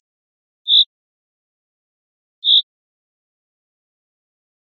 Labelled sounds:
Common Chaffinch (Fringilla coelebs)
- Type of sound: call
- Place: Sarcenas, Isère, Rhône-Alpes, France
- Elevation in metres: 1100
- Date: 2015-05-17 14:00